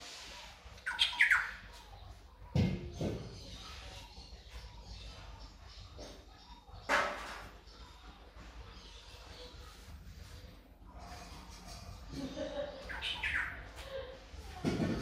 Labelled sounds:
Thrush-like Wren (Campylorhynchus turdinus)
- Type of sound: song
- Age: adult
- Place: Teodoro Sampaio, Teodoro Sampaio, São Paulo, Brazil
- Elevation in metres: 340
- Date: 2020-04-02 10:44
- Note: Espécie observada em área urbana